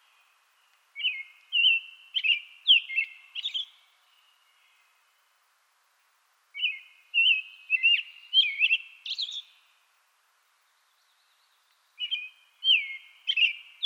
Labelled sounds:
American Robin (Turdus migratorius)
- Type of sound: song